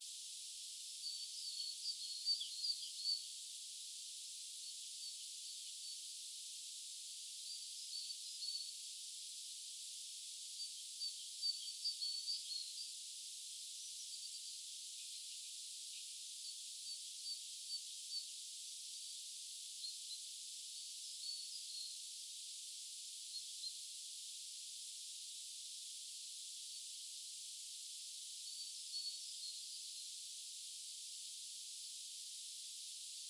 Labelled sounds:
Great Tit (Parus major)
- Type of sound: song
- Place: Siebentischwald, Augsburg, Bavarian Swabia, Bavaria, Germany
- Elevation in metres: 500
- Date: 2015-02-20 08:00